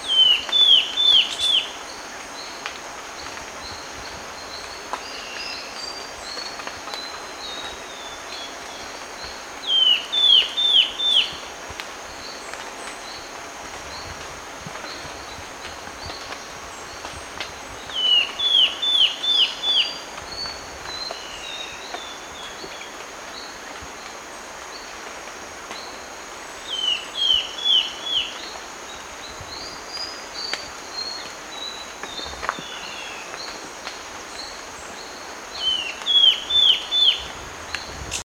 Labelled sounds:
Slate-colored Antbird (Myrmelastes schistaceus)
- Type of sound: song